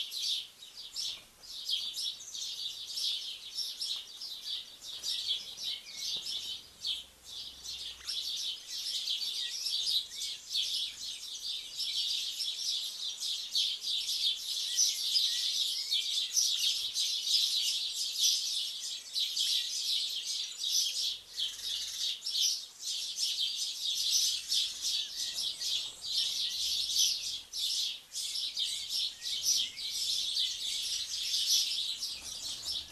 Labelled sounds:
House Sparrow (Passer domesticus)